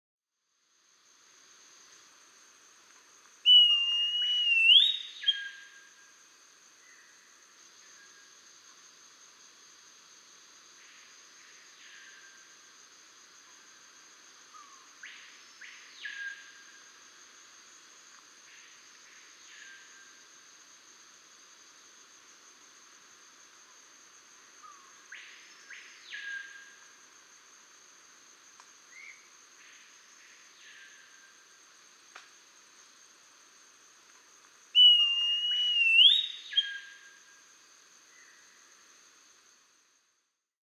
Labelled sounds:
Guianan Schiffornis (Schiffornis olivacea)
- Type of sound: song
- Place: Brownsberg, Brokopondo, Suriname
- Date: 2014-03-20 10:00